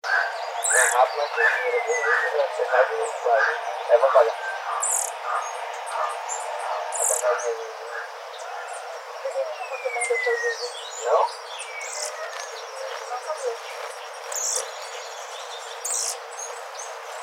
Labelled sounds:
Velvet-purple Coronet (Boissonneaua jardini)
- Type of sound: call
- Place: Distrito Metropolitano de Quito, Pichincha, Ecuador
- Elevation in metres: 1900
- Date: 2014-07-08 10:00